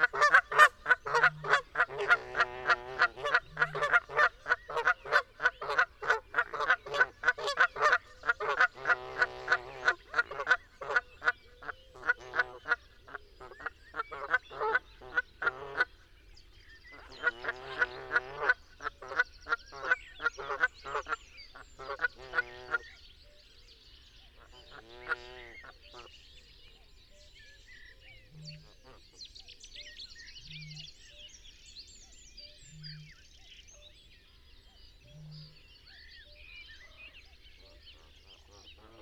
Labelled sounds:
Canada Goose (Branta canadensis)